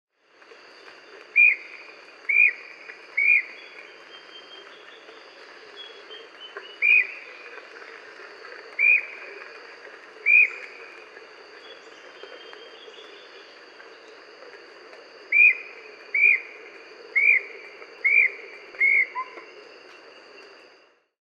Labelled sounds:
White-fronted Manakin (Lepidothrix serena)
- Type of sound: song
- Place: Brownsberg, Brokopondo, Suriname
- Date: 2014-03-18 07:00